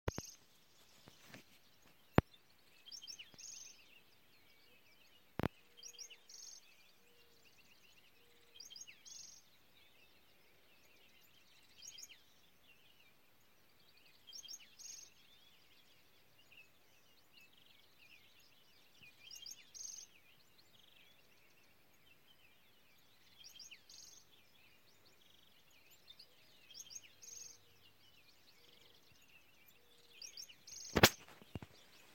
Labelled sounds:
Black-throated Sparrow (Amphispiza bilineata)
- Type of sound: call
- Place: Texas (near Sheffield), Terrell County, Texas, United States
- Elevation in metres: 650
- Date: 2016-06-04 07:00
- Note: Unmodified recording from Independence Creek Preserve captured with my Samsung phone. My campsite was located in the slot between two rocky sloping cliffs. I'd describe the habitat as arid shrub land populated by mesquite and agave, along with scattered patches of short grass and plenty of bare ground. I awoke to the predawn chorus and immediately started recording. The mystery bird issued its trilling call repeatedly and stole the show. It sounded quite close but still invisible. I assume it was perched in a nearby mesquite. I'm only a beginner but the call seems rather sparrow-like